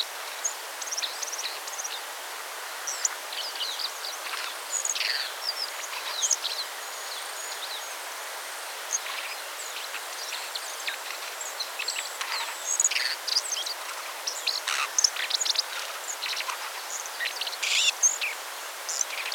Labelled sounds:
White-throated Redstart (Phoenicurus schisticeps)
- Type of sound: subsong